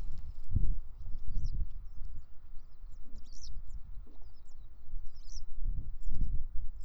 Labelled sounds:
Western Yellow Wagtail (Motacilla flava)
- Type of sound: call, flight call
- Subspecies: feldegg
- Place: Paphos, Paphos, Cyprus
- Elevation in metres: 0
- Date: 2023-03-31 09:00